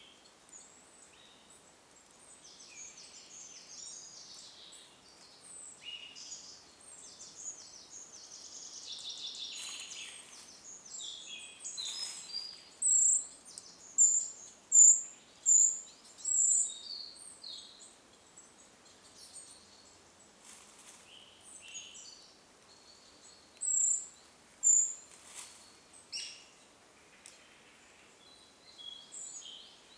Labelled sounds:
Eurasian Treecreeper (Certhia familiaris)
- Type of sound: call